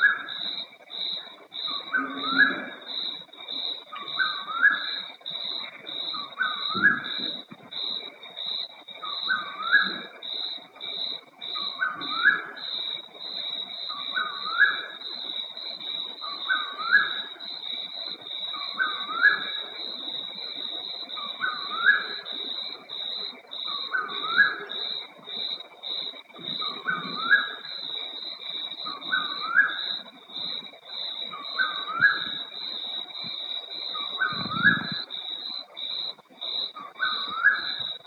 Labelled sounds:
Silky-tailed Nightjar (Antrostomus sericocaudatus)
- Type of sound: song